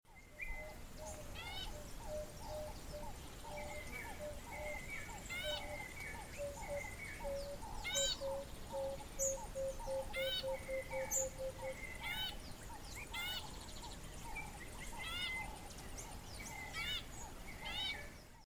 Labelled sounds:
Green-backed Camaroptera (Camaroptera brachyura)
- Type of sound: call
- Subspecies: fugglescouchmani
- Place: Kingolwira, Morogoro, Tanzania
- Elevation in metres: 500
- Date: 2010-02-14 07:40
- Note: Presumably this ssp. in this location (or is it pileata?)